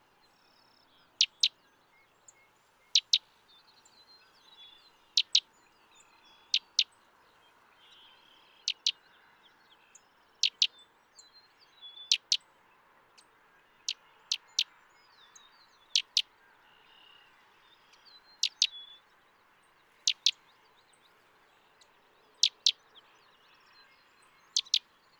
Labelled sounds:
Sedge Wren (Cistothorus stellaris)